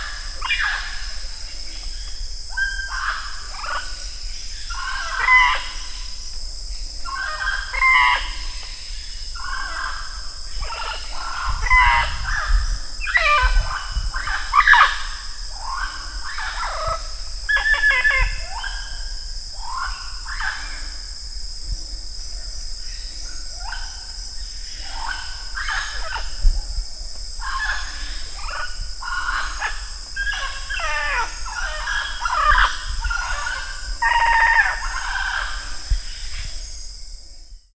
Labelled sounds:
Southern Mealy Amazon (Amazona farinosa)
- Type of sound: call?